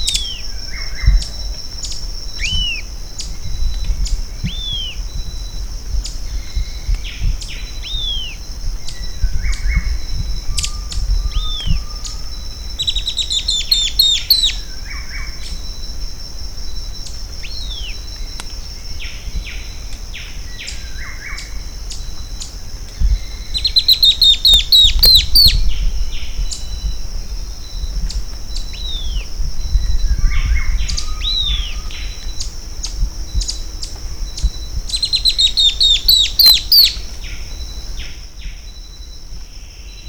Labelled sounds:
Black-throated Antbird (Myrmophylax atrothorax)